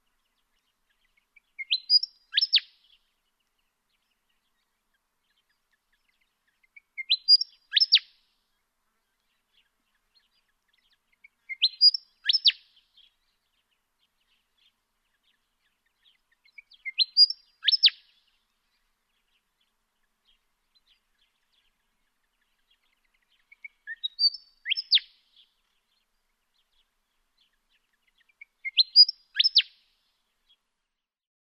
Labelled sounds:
Willie Wagtail (Rhipidura leucophrys)
- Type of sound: song